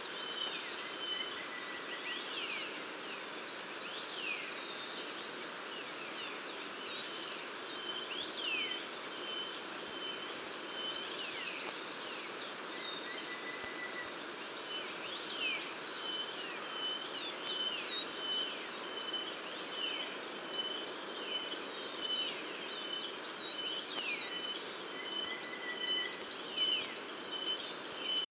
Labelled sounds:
Taiwan Bush Warbler (Locustella alishanensis)
- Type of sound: song